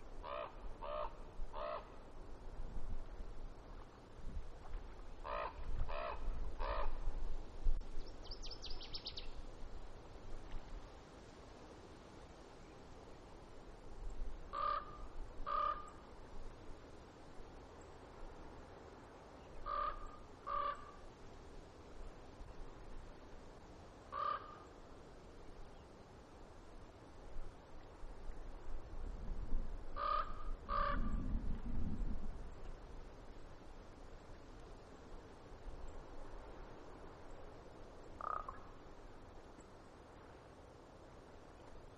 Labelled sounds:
Northern Raven (Corvus corax)
- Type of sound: call